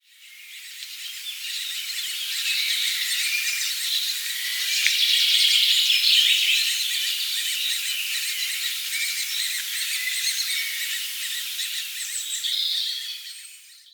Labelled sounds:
Middle Spotted Woodpecker (Dendrocoptes medius)
- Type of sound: begging call
- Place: Corleto Perticara, Potenza, Basilicata, Italy
- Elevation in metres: 1100
- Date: 2016-05-15 18:00